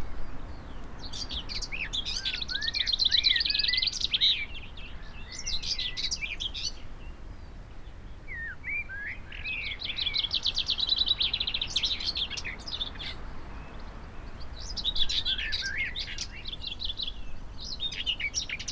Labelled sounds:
Common Blackbird (Turdus merula)